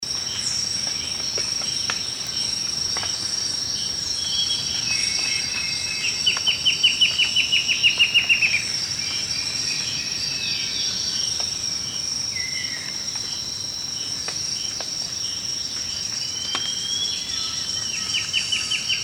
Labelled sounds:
Moustached Antwren (Myrmotherula ignota)
- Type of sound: song
- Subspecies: obscura
- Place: Pastaza: Churunalpi, 5 km N Canelos, Ecuador
- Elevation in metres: 600
- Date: 1996-09-15